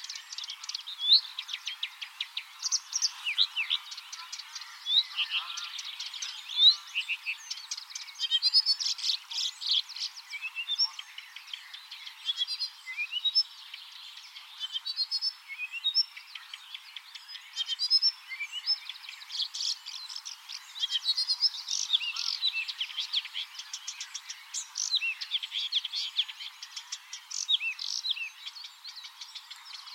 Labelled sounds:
Blyth's Reed Warbler (Acrocephalus dumetorum)
- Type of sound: song